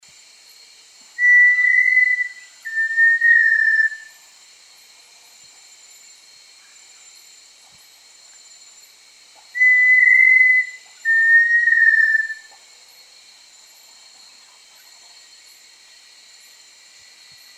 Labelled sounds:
Little Tinamou (Crypturellus soui)
- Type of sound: song
- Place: RNA El Paujil, Colombia
- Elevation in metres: 200
- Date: 2014-03-02